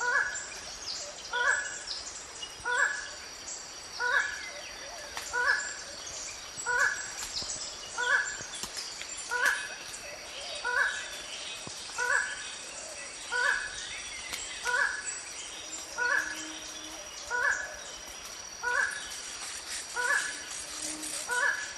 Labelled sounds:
Highland Tinamou (Nothocercus bonapartei)
- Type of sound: song